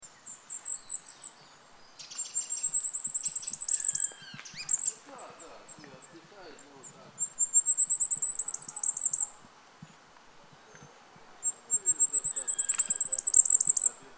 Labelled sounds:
Common Firecrest (Regulus ignicapilla)
- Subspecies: caucasicus
- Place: Sochi, Krasnodar region, Russian Federation
- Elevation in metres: 50
- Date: 2009-02-23